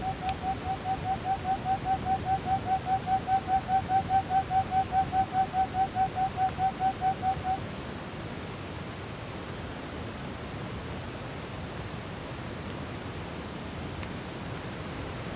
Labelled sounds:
Rufescent Screech Owl (Megascops ingens)
- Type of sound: song